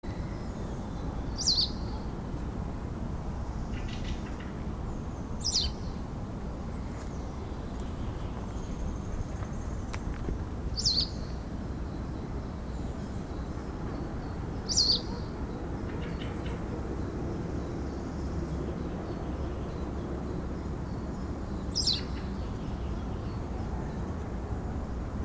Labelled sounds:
White Wagtail (Motacilla alba)
- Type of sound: call
- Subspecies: alba
- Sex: male
- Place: Cheboksary, gorod Cheboksary, Chuvashia, Russian Federation
- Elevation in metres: 160
- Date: 2016-06-21 14:00